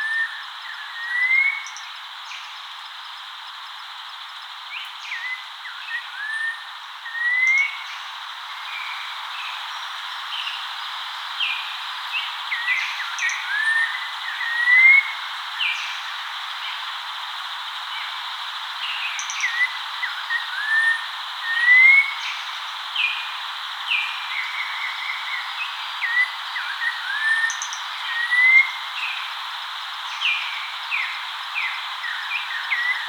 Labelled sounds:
Tanzanian Illadopsis (Illadopsis distans)